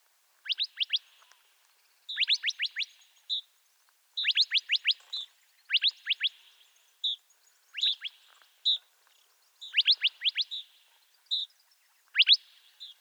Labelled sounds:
Curve-billed Thrasher (Toxostoma curvirostre)